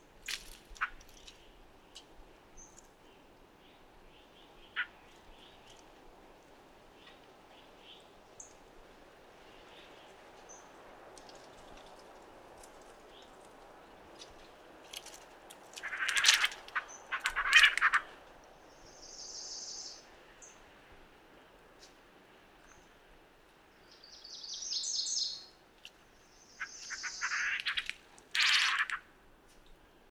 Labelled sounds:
Spotted Wren (Campylorhynchus gularis)